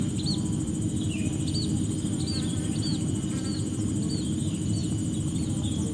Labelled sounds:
Scaly-breasted Munia (Lonchura punctulata)
- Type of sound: flight call
- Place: Kecamatan Selat, Kabupaten Kapuas, Kalimantan Tengah, Indonesia
- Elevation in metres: 0
- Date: 2015-04-14 06:00